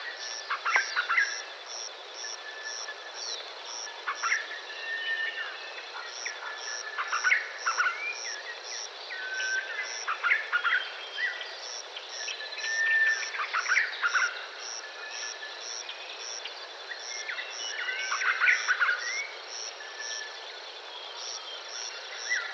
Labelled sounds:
Little Greenbul (Eurillas virens)
- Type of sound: song
- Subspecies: virens
- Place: Mainaro, Kibale National Park, Kamwenge, Western Region, Uganda
- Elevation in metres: 1200
- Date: 2013-03-15 08:00